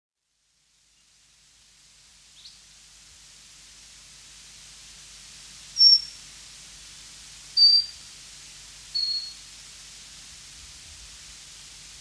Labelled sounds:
Pygmy Cupwing (Pnoepyga pusilla)
- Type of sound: song
- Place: Doi Inthanon, Thailand
- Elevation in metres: 3000